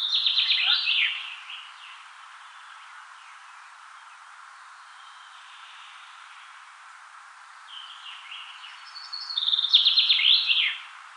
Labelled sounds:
Common Chaffinch (Fringilla coelebs)
- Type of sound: song